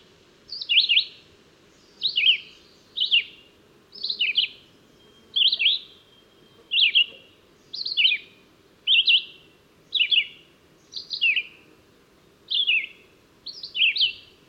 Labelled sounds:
Red-eyed Vireo (Vireo olivaceus)
- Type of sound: song